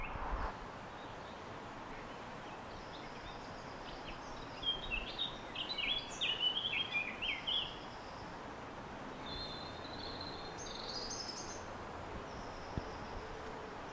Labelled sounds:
Eurasian Blackcap (Sylvia atricapilla)
- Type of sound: song
- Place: Cork, County Cork, Ireland
- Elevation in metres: 50
- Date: 2017-04-17 12:30